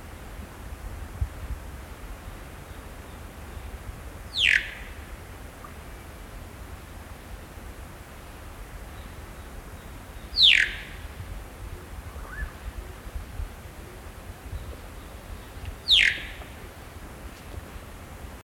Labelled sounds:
Long-tailed Myna (Mino kreffti)
- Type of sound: call